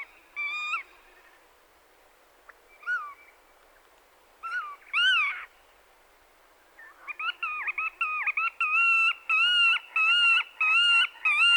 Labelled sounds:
Black-tailed Godwit (Limosa limosa)
- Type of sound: call